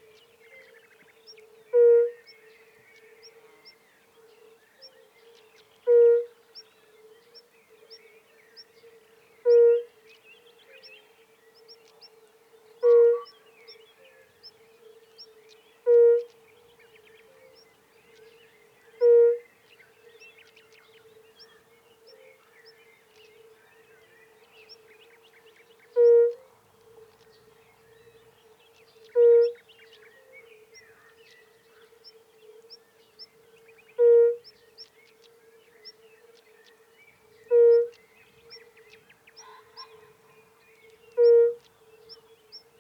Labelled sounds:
Fire-Bellied Toad (Bombina bombina)
- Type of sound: advertisement call